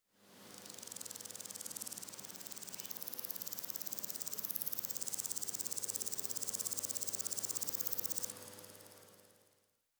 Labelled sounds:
Woodland Grasshopper (Omocestus rufipes)
- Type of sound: calling song
- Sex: male
- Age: adult
- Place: Cordes-sur-Ciel, Tarn, Occitanie, France
- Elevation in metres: 260
- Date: 2022-11-12 14:30
- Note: High-pass filtered. d100 +so.2 stereo (em258)